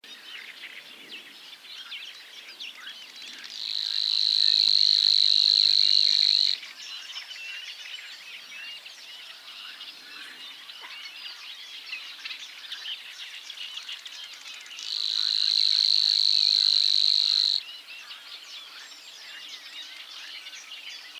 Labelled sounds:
Savi's Warbler (Locustella luscinioides)
- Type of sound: song
- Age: adult
- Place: Way N of Gülpe to "Gahlberg Wehr", Germany
- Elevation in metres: 20
- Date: 2021-05-17 13:08